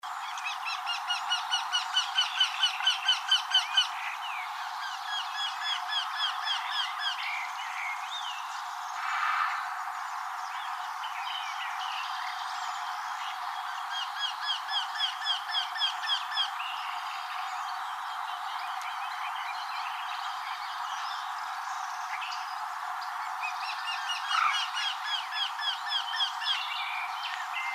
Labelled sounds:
Eurasian Wryneck (Jynx torquilla)
- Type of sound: song
- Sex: female, male
- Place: parque del alamillo, sevilla, andalucía, Spain
- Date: 2015-04-10
- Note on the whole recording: Duet of male and female, and another bird far away. Urban park with natural vegetation and two lagoons. Un dúo de macho y hembra, y otro pájaro más lejano. Un gran parque periurbano con mucha vegetación autóptona y dos lagunas